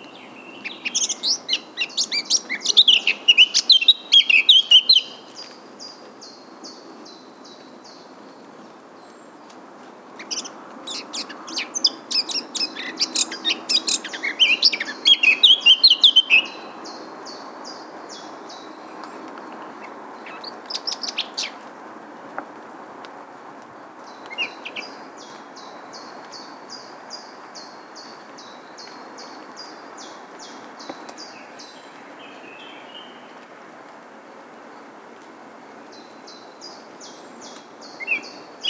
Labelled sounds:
Eurasian Blackcap (Sylvia atricapilla)
- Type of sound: song